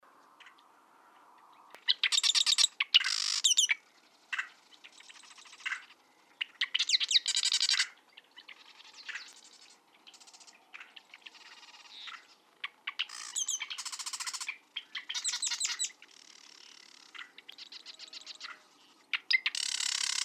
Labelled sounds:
Marsh Wren (Cistothorus palustris)
- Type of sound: song
- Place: Dyson Lane, Sierra Valley, California, United States
- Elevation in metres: 1500
- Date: 2000-06-11 07:19